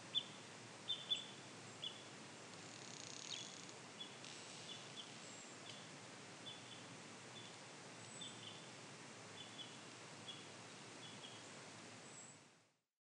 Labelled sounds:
Parrot Crossbill (Loxia pytyopsittacus)
- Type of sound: flight call